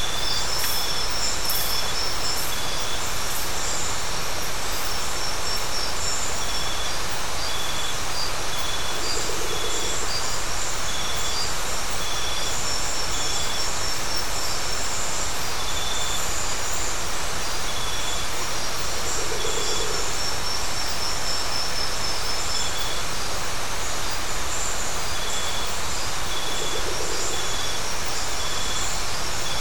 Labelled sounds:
Band-bellied Owl (Pulsatrix melanota)
- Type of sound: song